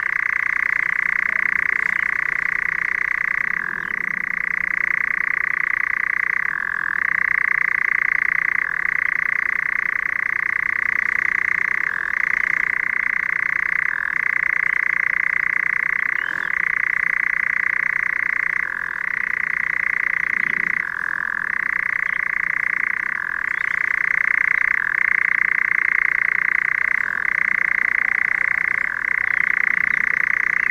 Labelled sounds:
European Nightjar (Caprimulgus europaeus)
- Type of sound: song